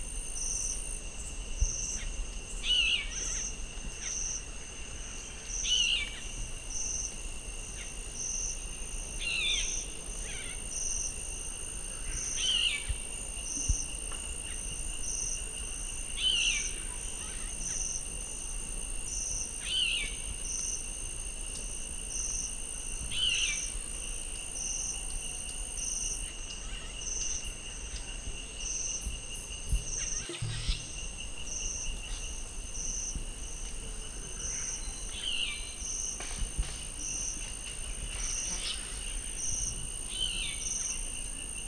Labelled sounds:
Copper-tailed Starling (Hylopsar cupreocauda)
- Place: New Debiso, Bia, Western Region, Ghana
- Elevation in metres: 200
- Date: 2001-01-22 17:00
- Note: Possibly filtered. On a trail near the New Debiso entrance of the Bia NP, but no exact coordinates